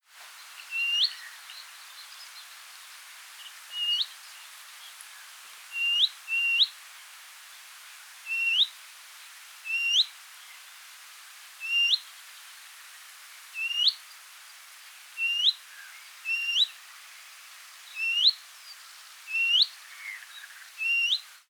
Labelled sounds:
Willow Warbler (Phylloscopus trochilus)
- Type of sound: call
- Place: Vorpommern-Greifswald (near Bugewitz), Mecklenburg-Vorpommern, Germany
- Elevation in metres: 0
- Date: 2022-06-10 09:00
- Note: Vogel mit Futter im Schnabel, wie bei XC561476